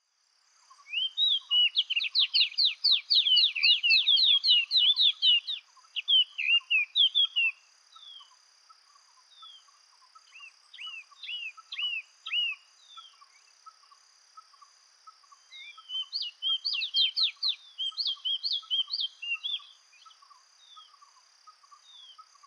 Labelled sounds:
Spot-throated Babbler (Pellorneum albiventre)
- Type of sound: song
- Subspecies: cinnamomeum
- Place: Tad Fane, Paksong KM38, Champasak, Laos
- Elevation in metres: 950
- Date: 2022-01-30 08:00
- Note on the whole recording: Same as XC699922, later the same morning, in response to playback of own vocalisations